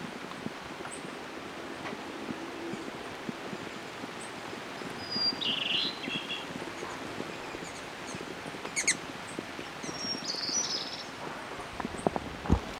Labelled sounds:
Black-billed Nightingale-Thrush (Catharus gracilirostris)
- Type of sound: song